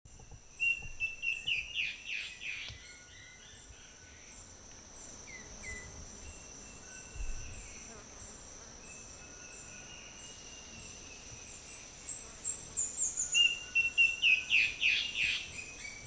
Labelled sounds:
Guianan Warbling Antbird (Hypocnemis cantator)
- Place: PNN Chiribiquete, cunaré- Amú, Colombia
- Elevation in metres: 350
- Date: 2001-01-02